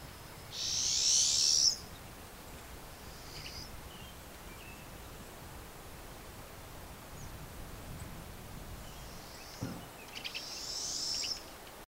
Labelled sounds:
Pine Siskin (Spinus pinus)
- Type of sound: call